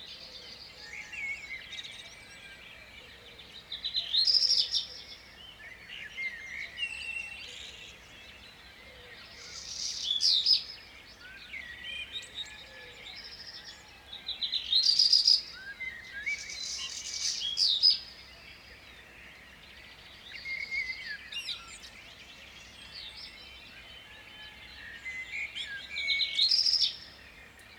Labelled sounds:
Black Redstart (Phoenicurus ochruros)